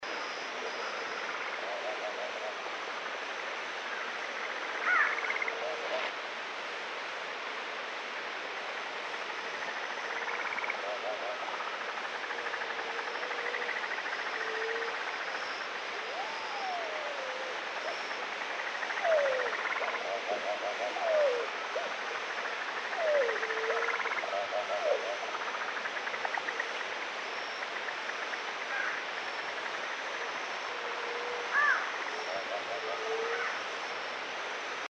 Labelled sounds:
Sand-colored Nighthawk (Chordeiles rupestris)
- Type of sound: song
- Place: Rio Araguaia, Parque Estadual do Cantão, Pium, Tocantins, Brazil
- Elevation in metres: 165
- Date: 1999-08-28 18:27
- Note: DCB 267-16Bd